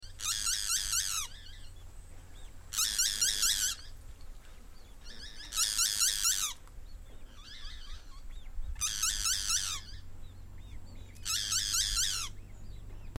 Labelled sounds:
Boat-billed Flycatcher (Megarynchus pitangua)
- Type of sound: song
- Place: Reserva Natural Rincón de Santa María. Ituzaingó, Corrientes, Argentina
- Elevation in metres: 90
- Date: 2015-01-07 13:00
- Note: Sector de acampe de la Reserva